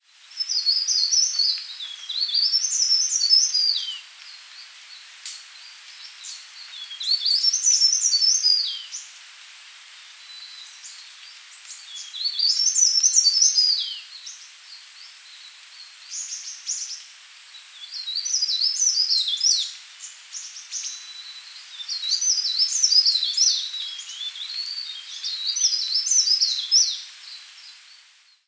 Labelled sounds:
Mountain Leaf Warbler (Phylloscopus trivirgatus)
- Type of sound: song
- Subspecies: trivirgatus
- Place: Silahi Sabungan, Kabupaten Dairi, Sumatera Utara, Indonesia
- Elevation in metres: 1700
- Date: 2019-09-14 08:00